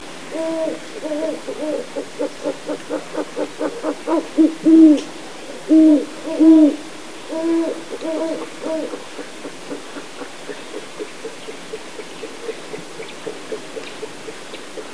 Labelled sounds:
Great Horned Owl (Bubo virginianus)
- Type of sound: call
- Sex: female, male
- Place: Big Dalton Canyon, Glendora, Los Angeles County, California, United States
- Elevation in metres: 380
- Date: 2016-01-24 17:29
- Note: Duetting great horned owls in a canyon with a small creek. The owls were calling from a south-facing slope above the creek. Equipment: Sony PCM-M10, Sennheiser ME62, and a Telinga 22 inch dish. Modifications to the file: cropped and amplified by 38 dB